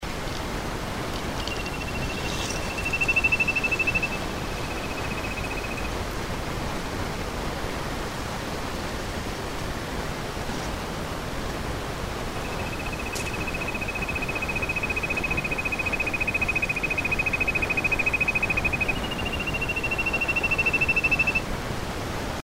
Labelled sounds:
Jungle Bush Quail (Perdicula asiatica)
- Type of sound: song
- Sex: male
- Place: Asundrali, Junagadh, Gujarat, India
- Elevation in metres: 140
- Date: 2016-12-18 07:30